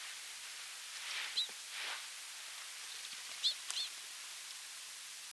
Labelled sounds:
Grey-crowned Rosy Finch (Leucosticte tephrocotis)
- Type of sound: call
- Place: Babb, Glacier County, Montana, United States
- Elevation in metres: 1600
- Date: 2017-10-27 16:57